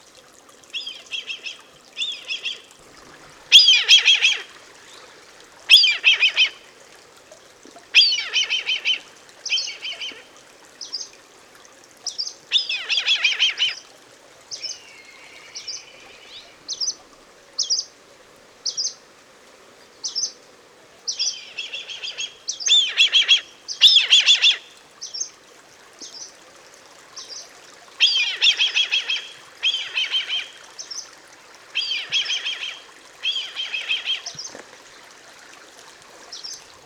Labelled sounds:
Black Kite (Milvus migrans)
- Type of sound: call
- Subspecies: lineatus
- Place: Urdgol, Chandmani, Khovd, Mongolia
- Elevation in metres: 1700
- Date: 2022-08-30 09:00